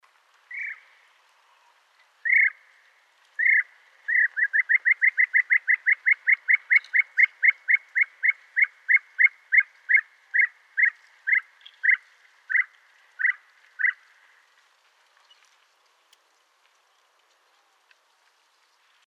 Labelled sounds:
Lesser Ground Cuckoo (Morococcyx erythropygus)
- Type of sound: call
- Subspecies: erythropygus
- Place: near Arriaga, Chiapas, Mexico
- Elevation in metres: 100
- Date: 2015-03-30 14:26